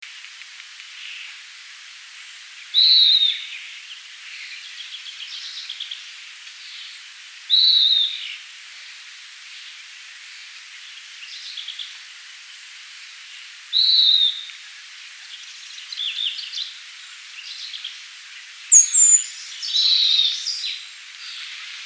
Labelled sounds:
Western Wood Pewee (Contopus sordidulus)
- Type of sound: song
- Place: Oak Island, Sauvie Island, Multnomah County, Oregon, United States
- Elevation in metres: 10
- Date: 2020-05-24 14:58